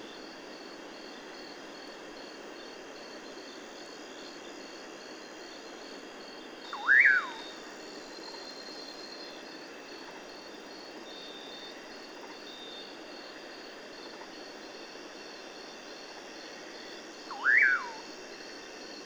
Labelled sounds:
Pauraque (Nyctidromus albicollis)